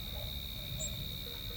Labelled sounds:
European Robin (Erithacus rubecula)
- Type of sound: nocturnal flight call
- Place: Sare, Pyrénées-Atlantiques, Nouvelle-Aquitaine, France
- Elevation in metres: 440
- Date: 2021-09-05 01:58